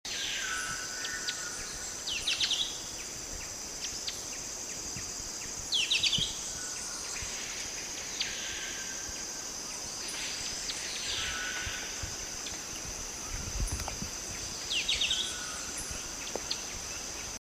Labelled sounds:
Guianan Tyrannulet (Zimmerius acer)
- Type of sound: call, song
- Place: French Guiana Plateau de Lucifer (Lucifer Dékou-Dékou reserve), French Guiana
- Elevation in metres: 560
- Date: 2006-10-30 07:05